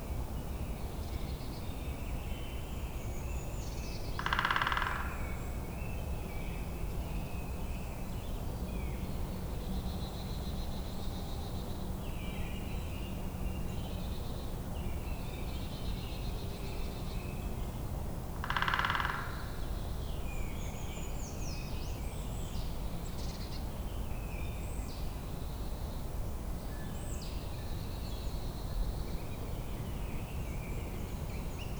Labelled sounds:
Great Spotted Woodpecker (Dendrocopos major)